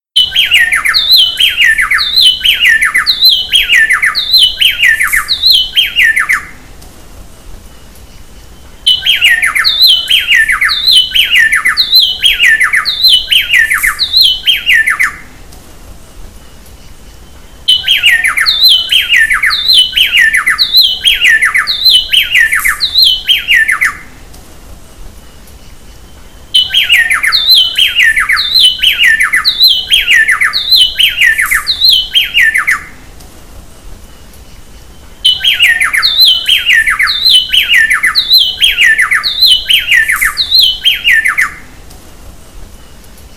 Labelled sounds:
Moustached Wren (Pheugopedius genibarbis)
- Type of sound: song
- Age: adult
- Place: Maceió, Maceió, Alagoas, Brazil
- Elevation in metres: 40
- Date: 2018-10-30 09:30